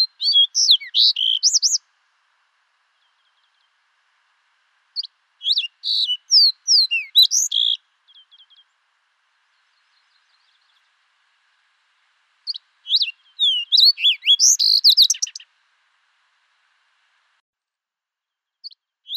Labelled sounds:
Slate-colored Fox Sparrow (Passerella schistacea)